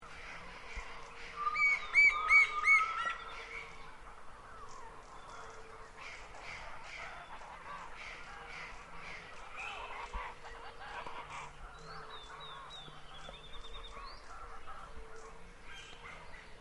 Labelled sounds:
Cream-colored Woodpecker (Celeus flavus)
- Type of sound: song
- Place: Pantanal Wildlife Center, MT, Brazil
- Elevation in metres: 110
- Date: 2011-09-03 05:53
- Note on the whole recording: Typical, natural song from a bird high up in canopy and out of view. Habitat is tropical deciduous woodland